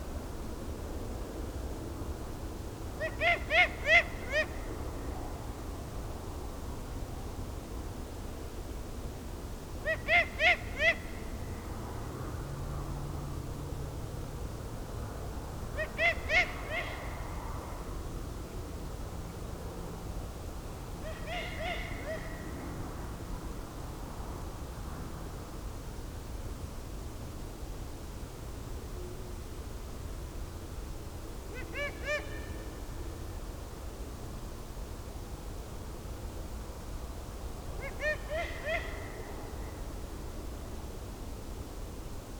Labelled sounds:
Eurasian Eagle-Owl (Bubo bubo)
- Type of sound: alarm call